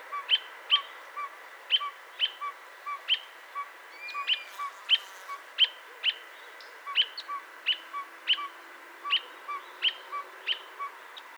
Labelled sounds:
Mountain Pygmy Owl (Glaucidium gnoma)
- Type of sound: call